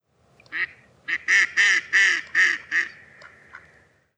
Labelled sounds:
Mallard (Anas platyrhynchos)
- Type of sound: call
- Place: Ratuträsket, Robertsfors Ö, Robertsfors Municipality, Västerbotten County, Sweden
- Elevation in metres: 20
- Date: 2022-04-24 23:00